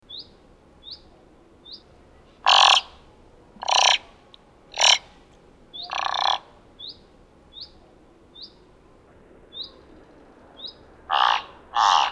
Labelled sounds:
Thick-billed Raven (Corvus crassirostris)
- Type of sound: call
- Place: Goba, Ethiopia
- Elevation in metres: 2700
- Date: 2014-12-31 12:30
- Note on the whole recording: calls from a bird perched on top of a tall, non-native pine at the edge of an abandoned lot